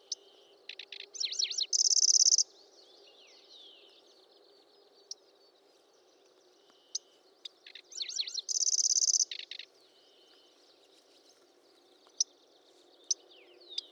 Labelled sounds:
Pallas's Grasshopper Warbler (Helopsaltes certhiola)